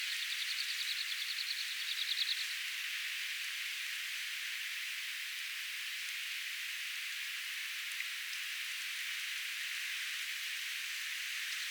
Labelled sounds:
Arctic Warbler (Phylloscopus borealis)
- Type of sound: song
- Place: Baikal Ringing Station, Tankhoy, Irkutsk, Russian Federation
- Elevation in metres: 440
- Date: 2018-06-06 08:24